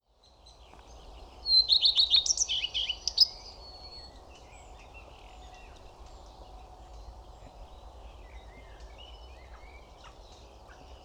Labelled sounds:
Common Redstart (Phoenicurus phoenicurus)
- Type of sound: song
- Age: adult
- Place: Gmina Borki, radzyński, lubelskie, Poland
- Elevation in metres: 140
- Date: 2020-05-08 09:30
- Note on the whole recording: Double row of large poplar trees intersecting fruit trees orchard. Singing from the top tree branches. Sunny, slight breeze. Probably the same individual as the background species in the rec XC555697